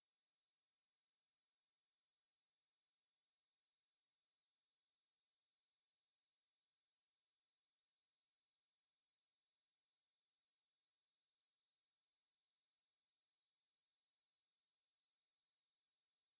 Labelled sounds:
Blue-and-black Tanager (Tangara vassorii)
- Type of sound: call